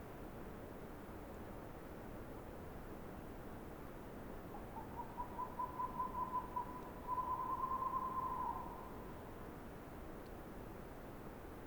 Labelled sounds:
Western Screech Owl (Megascops kennicottii)